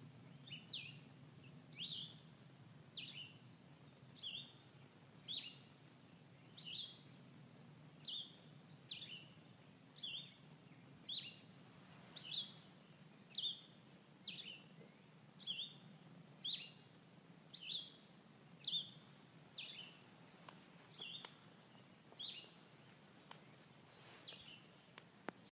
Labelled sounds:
Cassin's Vireo (Vireo cassinii)
- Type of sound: song